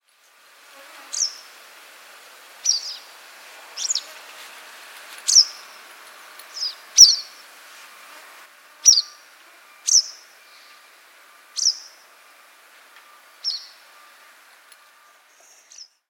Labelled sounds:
Western Yellow Wagtail (Motacilla flava)
- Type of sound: call
- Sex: male
- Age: adult
- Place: Chatanga, Taymyrsky Dolgano-Nenetsky District, Krasnoyarsk Krai, Russian Federation
- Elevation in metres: 50
- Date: 2015-07-09 09:30